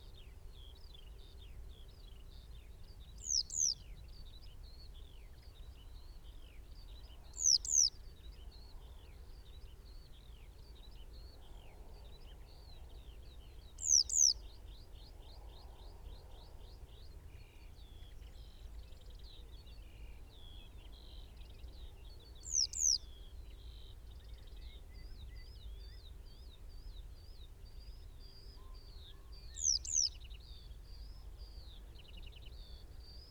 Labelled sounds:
Western Yellow Wagtail (Motacilla flava)